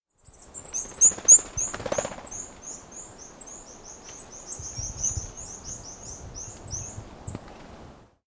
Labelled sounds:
Hooded Mountain Tanager (Buthraupis montana)